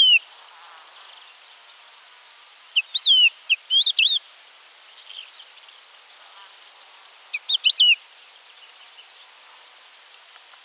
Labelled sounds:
Thekla's Lark (Galerida theklae)